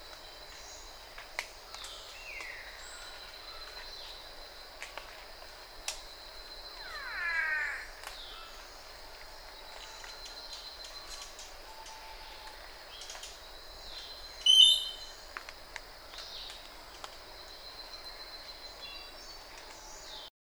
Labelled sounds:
Long-tailed Manakin (Chiroxiphia linearis)